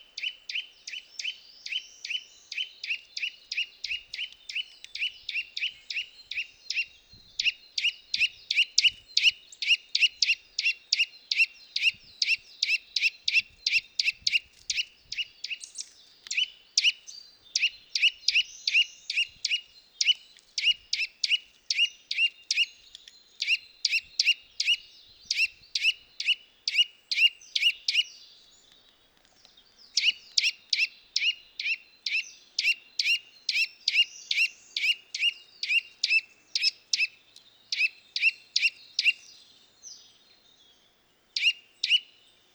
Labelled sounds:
Eurasian Nuthatch (Sitta europaea)
- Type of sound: call